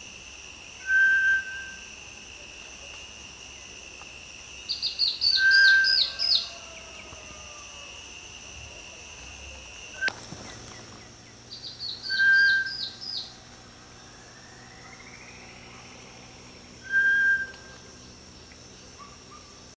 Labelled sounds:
Black-throated Antbird (Myrmophylax atrothorax)
- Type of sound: song